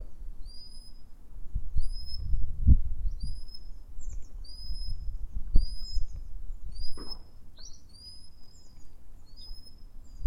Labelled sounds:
Common Sandpiper (Actitis hypoleucos)
- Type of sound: alarm call
- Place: Tejina-Valle de Guerra (La Laguna), Tenerife, Canary Islands, Spain
- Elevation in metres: 60
- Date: 2021-10-06 18:00
- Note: Two birds very active in the same pond, with many interactions between them